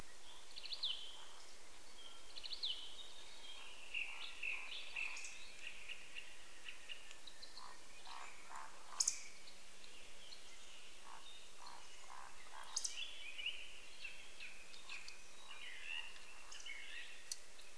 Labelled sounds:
Eurasian Woodcock (Scolopax rusticola)
- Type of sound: song
- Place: Bieszczady Mts., Gmina Baligród (near Jabłonki), leski, Podkarpackie, Poland
- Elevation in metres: 700
- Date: 2020-04-26 21:10